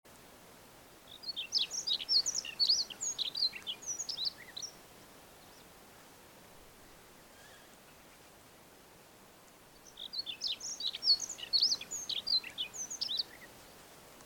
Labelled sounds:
Himalayan Rubythroat (Calliope pectoralis)
- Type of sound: song
- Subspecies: ballioni
- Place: Ili-Alatau national park, Almaty province, Kazakhstan
- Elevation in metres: 2400
- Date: 2009-05-20 8:00